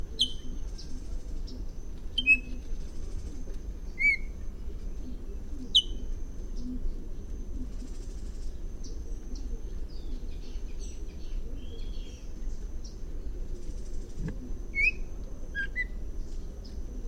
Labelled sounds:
Altamira Oriole (Icterus gularis)
- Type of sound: call
- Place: Minatitlan, refineria de SAnta Alejandrina, Veracruz, Mexico
- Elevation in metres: 40
- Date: 2015-12-02 10:00